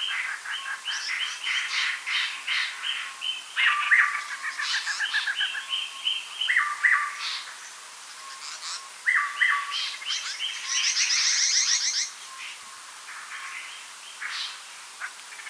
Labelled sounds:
Blue-mantled Crested Flycatcher (Trochocercus cyanomelas)
- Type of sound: call